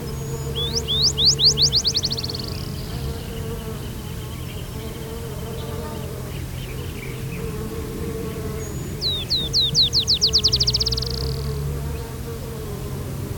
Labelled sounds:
Black-chinned Sparrow (Spizella atrogularis)
- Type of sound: song
- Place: Glendora Ridge Road mile7.85, San Gabriel Mountains, Los Angeles County, California, United States
- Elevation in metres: 1300
- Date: 2018-06-08 10:40
- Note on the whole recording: Recorded in chaparral on a south-facing slope. Equipment: Sony PCM-M10, a Sennheiser ME62, and a Telinga 22 inch parabolic dish. Edits: trimmed and normalized to -3 dB